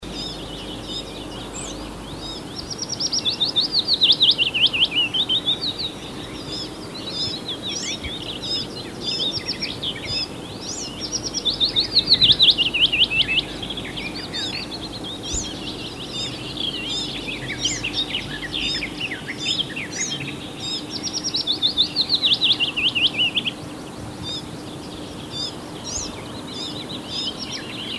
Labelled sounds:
Willow Warbler (Phylloscopus trochilus)
- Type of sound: song
- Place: Oulu, Finland
- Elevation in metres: 0
- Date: 1982-06-27
- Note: Ref. tape A 71-76